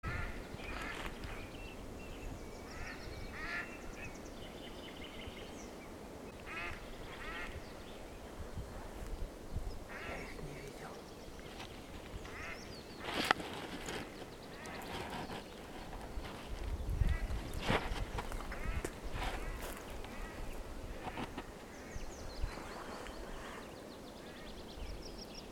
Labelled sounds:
Gadwall (Mareca strepera)
- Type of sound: alarm call, flight call
- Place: Kilemarskiy Rayon, Mari El Republic, Russian Federation
- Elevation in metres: 90
- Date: 2018-05-04 13:00